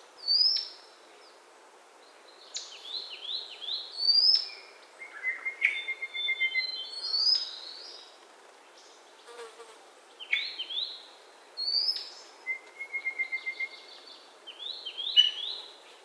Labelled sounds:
Lady Amherst's Pheasant (Chrysolophus amherstiae)